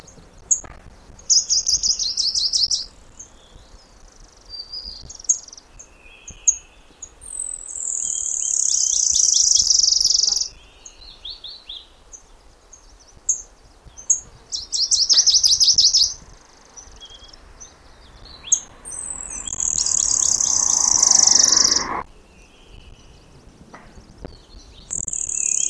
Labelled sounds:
Buff-barred Warbler (Phylloscopus pulcher)
- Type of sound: call, song
- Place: Balang Shan Pass, Sichuan, China
- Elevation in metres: 4500
- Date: 2015-06-06 08:30